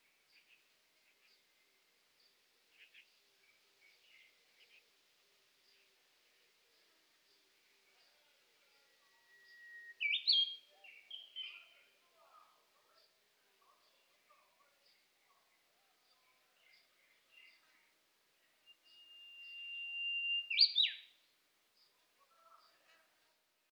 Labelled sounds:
Brown-flanked Bush Warbler (Horornis fortipes)
- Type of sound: song